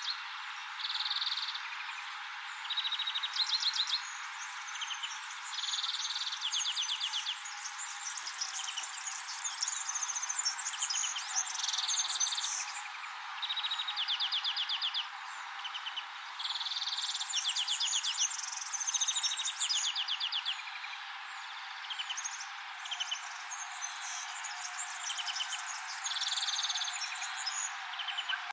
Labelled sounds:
European Greenfinch (Chloris chloris)
- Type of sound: song